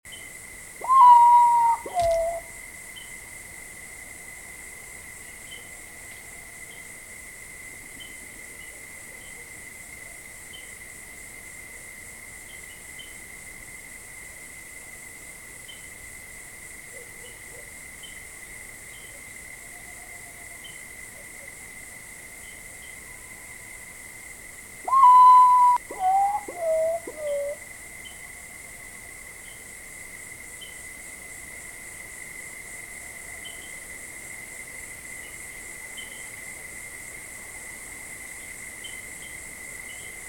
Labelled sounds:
Common Potoo (Nyctibius griseus)
- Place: SFF Iguaque, vereda San Pedro de Iguaque, Centro de visitantes, Colombia
- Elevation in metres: 3000
- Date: 1999-09-29